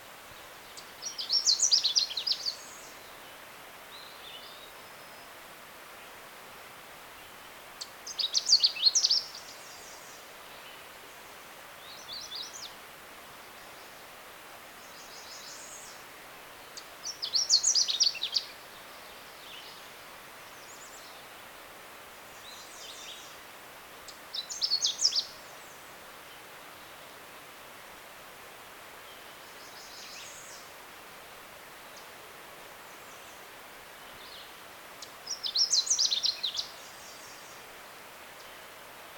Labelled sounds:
Canada Warbler (Cardellina canadensis)
- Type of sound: song
- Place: Boggs Township (near Howard), Centre County, Pennsylvania, United States
- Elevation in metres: 220
- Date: 2020-05-18 12:00